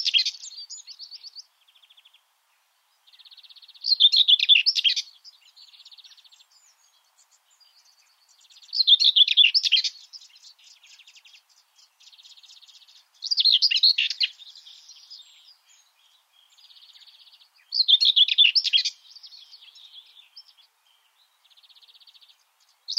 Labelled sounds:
Common Whitethroat (Curruca communis)
- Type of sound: song